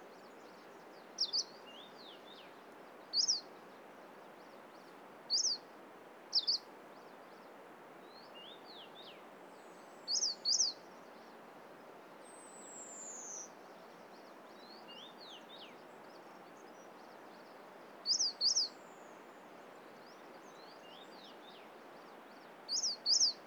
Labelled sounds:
Hume's Leaf Warbler (Phylloscopus humei)